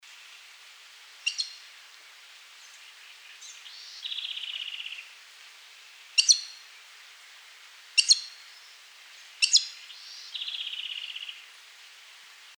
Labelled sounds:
Black-necked Aracari (Pteroglossus aracari)
- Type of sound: call
- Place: União Biological Reserve, Casimiro de Abreu / Rio das Ostras, Rio de Janeiro, Brazil
- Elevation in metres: 50
- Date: 2015-04-22 13:00